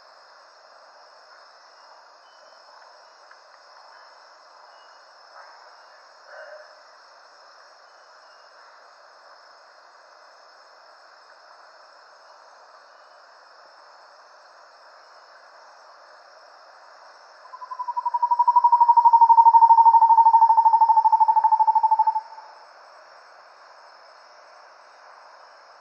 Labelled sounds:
Foothill Screech Owl (Megascops roraimae)
- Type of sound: song